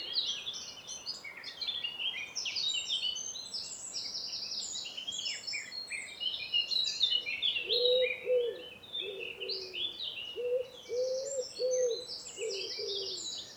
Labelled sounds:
Common Wood Pigeon (Columba palumbus)
- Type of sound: song